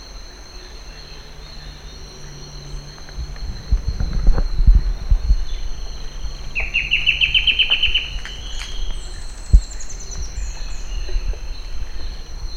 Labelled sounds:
Tinnmaurfugl (Cercomacra tyrannina)
- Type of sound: song